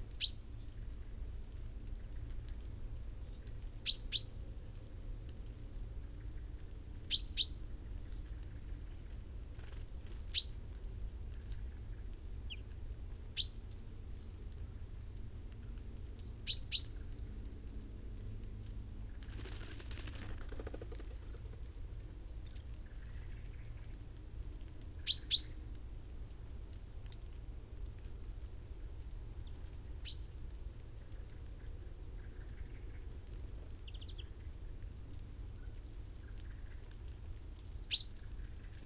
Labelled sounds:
Redwing (Turdus iliacus)